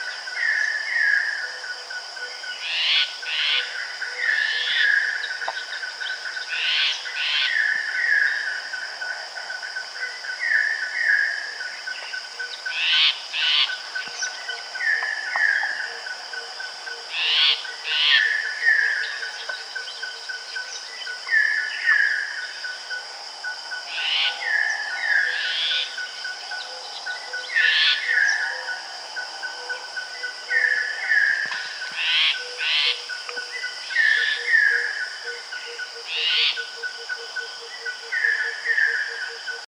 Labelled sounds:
Sabine's Puffback (Dryoscopus sabini)
- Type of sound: call